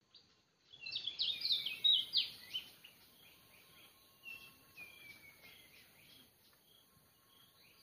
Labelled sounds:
Green Crombec (Sylvietta virens)
- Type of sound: song
- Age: adult
- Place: Forest Robin Bridge, Minziro Forest Reserve, Tanzania
- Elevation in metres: 1200
- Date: 2023-05-25 8:34
- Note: Habitat: lowland Forest